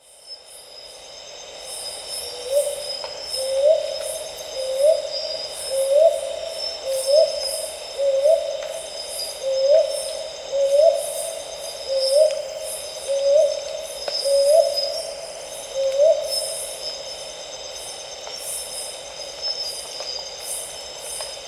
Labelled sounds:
Brown Hawk-Owl (Ninox scutulata)
- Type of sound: song
- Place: Huai Kha Khaeng Wildlife Sanctuary, Amphoe Mae Poen, Chang Wat Nakhon Sawan, Thailand
- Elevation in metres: 220
- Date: 2014-12-07 20:30